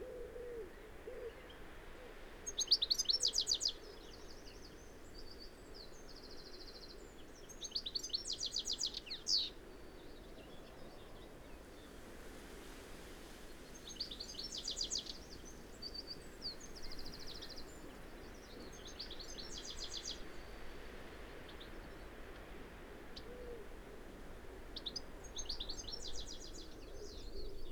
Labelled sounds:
European Goldfinch (Carduelis carduelis)
- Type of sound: call, flight call, song
- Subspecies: carduelis
- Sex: male
- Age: adult
- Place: Ryedale District, (near West Lutton), North Yorkshire, England, United Kingdom
- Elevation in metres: 90
- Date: 2021-07-14 07:13
- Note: Goldfinch song ... call ... dpa 4060s in parabolic to MixPre3 ... not edited ... background noise